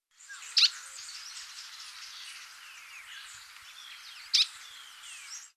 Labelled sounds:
Grey-and-white Tyrannulet (Pseudelaenia leucospodia)